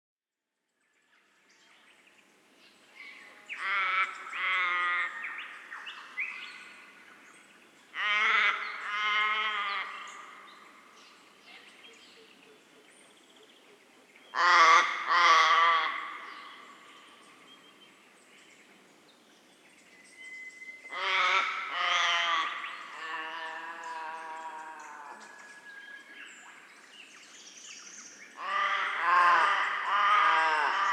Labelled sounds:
Forest Raven (Corvus tasmanicus)
- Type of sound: call
- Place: Werrikimbe National Park, Australia
- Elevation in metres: 1100
- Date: 2020-06-20 07:30